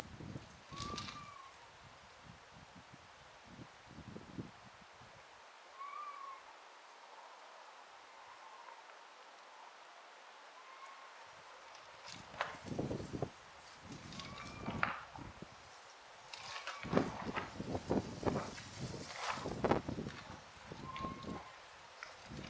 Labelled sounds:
Little Owl (Athene noctua)
- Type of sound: song
- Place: Great Britain (near Wallington), Greater London, England, United Kingdom
- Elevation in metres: 80
- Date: 2021-02-24 00:15